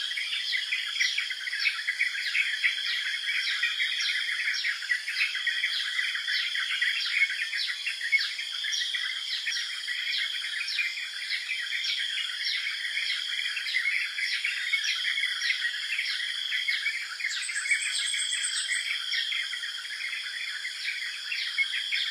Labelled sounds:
Yellow-vented Bulbul (Pycnonotus goiavier)
- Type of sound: song